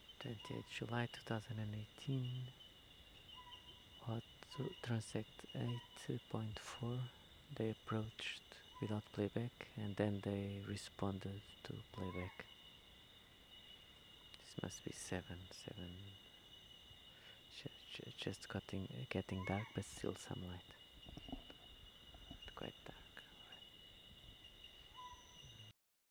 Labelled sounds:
Sao Tome Scops Owl (Otus hartlaubi)